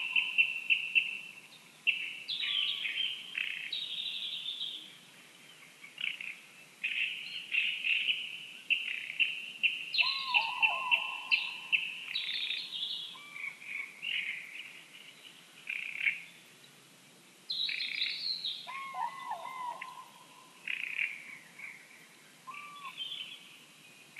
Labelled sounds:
Water Rail (Rallus aquaticus)
- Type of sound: song